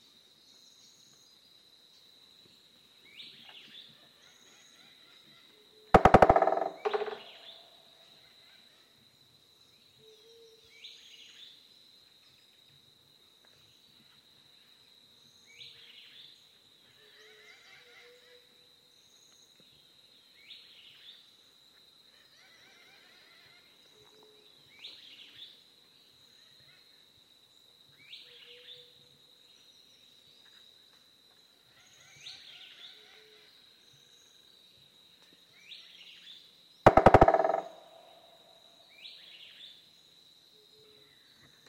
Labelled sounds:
Guayaquil Woodpecker (Campephilus gayaquilensis)
- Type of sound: drumming